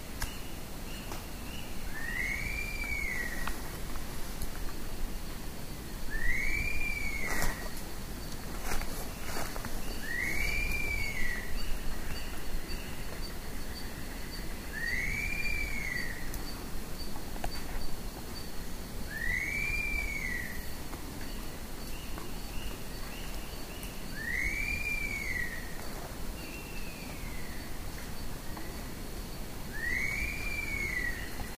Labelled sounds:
Scaly-breasted Kingfisher (Actenoides princeps)
- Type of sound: song